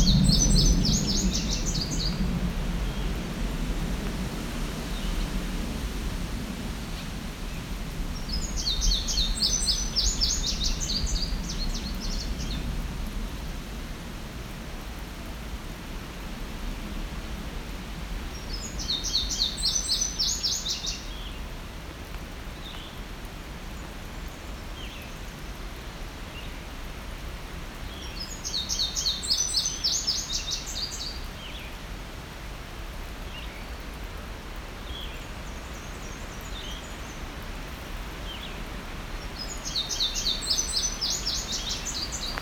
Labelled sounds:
Indigo Bunting (Passerina cyanea)
- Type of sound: song